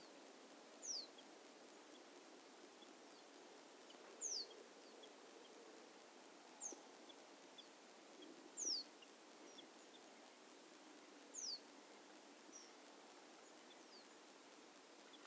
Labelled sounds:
Common Reed Bunting (Emberiza schoeniclus)